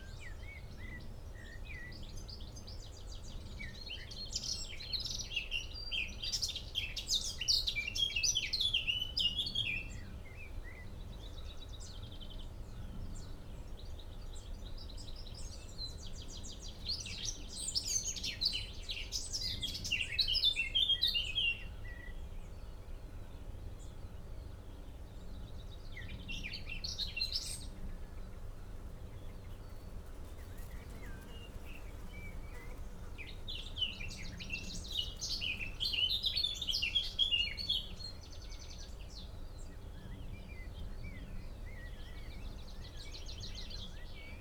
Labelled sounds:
Eurasian Blackcap (Sylvia atricapilla)
- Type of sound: song